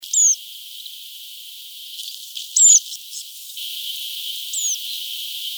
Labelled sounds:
Red-throated Pipit (Anthus cervinus)
- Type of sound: flight call
- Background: Lapland Longspur (double notes after 1st call)
- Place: Crissy Field, San Francisco, California, United States
- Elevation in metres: 2
- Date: 2008-10-22 11:30